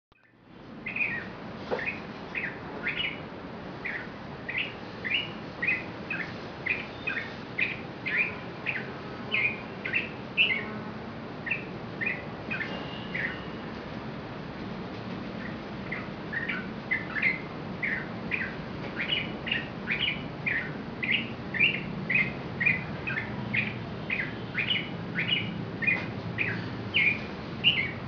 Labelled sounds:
Yellow-vented Bulbul (Pycnonotus goiavier)
- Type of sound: song
- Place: Balintawak, Quezon City, Metro Manila, Philippines
- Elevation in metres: 30
- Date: 2013-12-29 06:00